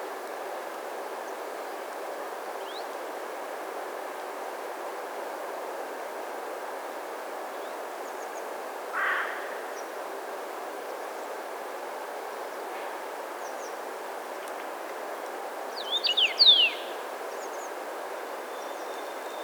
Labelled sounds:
Common Rosefinch (Carpodacus erythrinus)
- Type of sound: song